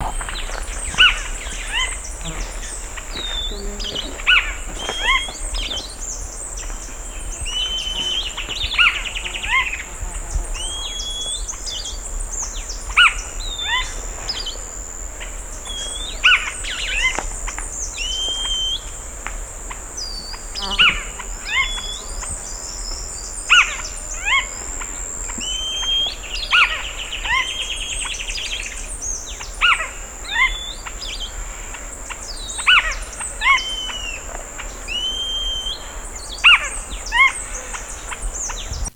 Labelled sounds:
Plain-crowned Spinetail (Synallaxis gujanensis)
- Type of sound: song
- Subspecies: gujanensis
- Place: Rio Grande, Sierra de Imataca, Bolivar, Venezuela
- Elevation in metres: 320
- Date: 1994-07-15